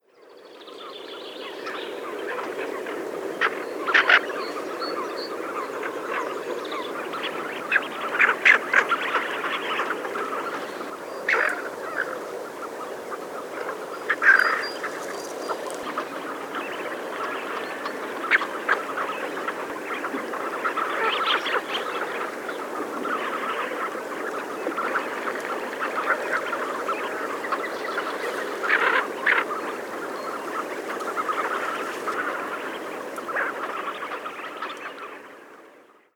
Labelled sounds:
Tufted Duck (Aythya fuligula)
- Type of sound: call
- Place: Laghetto del Frassino, Verona, Veneto, Italy
- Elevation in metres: 70
- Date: 2012-03-11 09:00
- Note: wintering birds - large flock